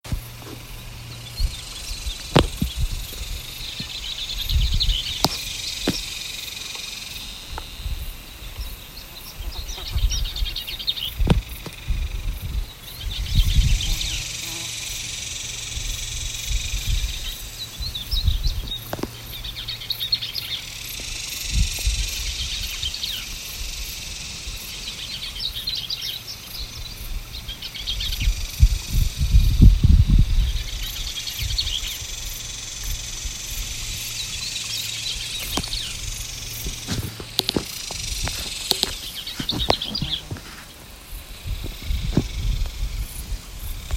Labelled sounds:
Bell's Vireo (Vireo bellii)
- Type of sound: call, song
- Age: adult
- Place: Crowell, Knox County, Texas, United States
- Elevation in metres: 460
- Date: 2021-07-18 11:00
- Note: Amplified. Changed from Mp4 to mp3